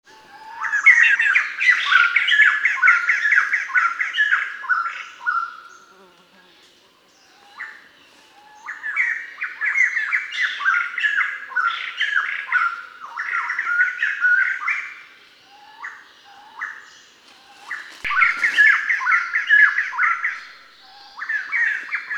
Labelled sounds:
White-crested Laughingthrush (Garrulax leucolophus)
- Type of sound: call
- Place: Cambodia Prey Veng, Preah Vihear, Cambodia
- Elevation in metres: 90
- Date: 2012-12-26 10:31